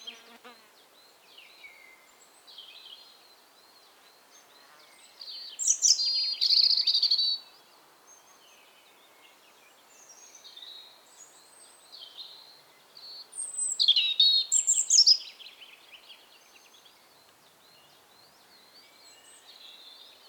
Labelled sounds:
European Robin (Erithacus rubecula)
- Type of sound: song